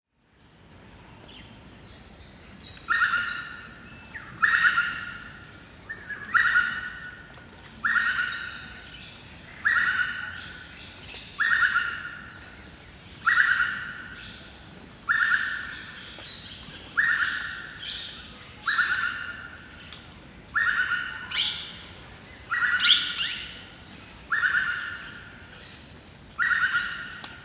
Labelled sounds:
Great Slaty Woodpecker (Mulleripicus pulverulentus)
- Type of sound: call
- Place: Bardiya National Park, Bardiya, Lumbini Province, Nepal
- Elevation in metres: 170
- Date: 2023-02-26 08:30